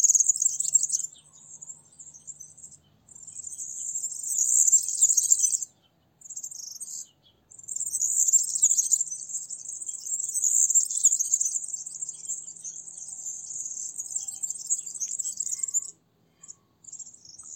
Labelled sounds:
European Serin (Serinus serinus)